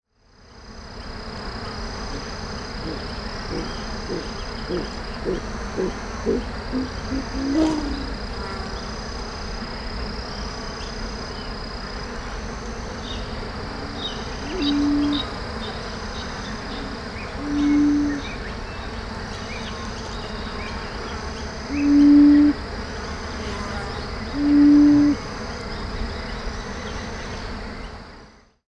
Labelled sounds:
Common Bronzewing (Phaps chalcoptera)
- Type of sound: call, song
- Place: Bimbi, New South Wales, Australia
- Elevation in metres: 480
- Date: 2021-10-08 18:30
- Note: Interesting call at the start, assuming this is also the bronzewing